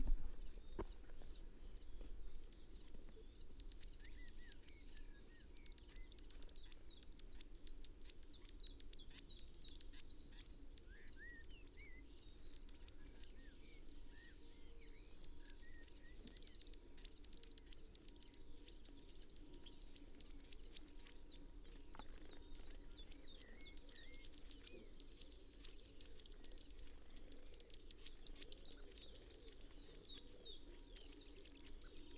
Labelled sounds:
Long-tailed Tit (Aegithalos caudatus)
- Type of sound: begging call, call, flight call
- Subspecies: rosaceus
- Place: Ryedale District (near Helperthorpe), North Yorkshire, England, United Kingdom
- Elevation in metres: 80
- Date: 2023-05-29 06:02